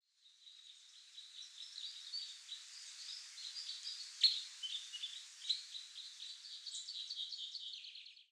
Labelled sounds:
Red Crossbill (Loxia curvirostra)
- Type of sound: call, flight call
- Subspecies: curvirostra
- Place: Burgh-Haamstede, Schouwen-Duiveland, Zeeland, Netherlands
- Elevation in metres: 20
- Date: 2023-06-11 11:07